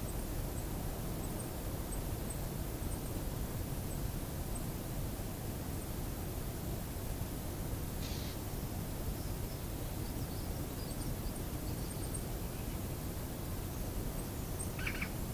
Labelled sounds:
Eurasian Reed Warbler (Acrocephalus scirpaceus)
- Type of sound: call